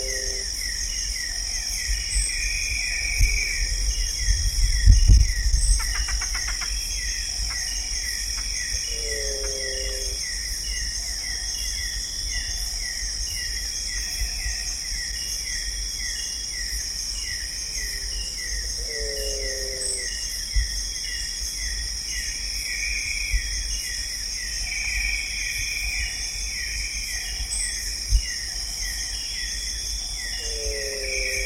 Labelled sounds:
Bonaparte's Nightjar (Caprimulgus concretus)
- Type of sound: song